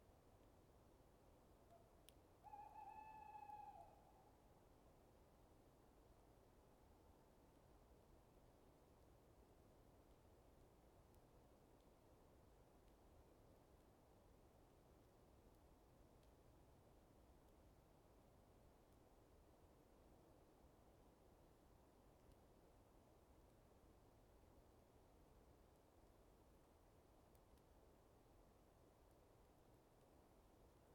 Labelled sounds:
Tawny Owl (Strix aluco)
- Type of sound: call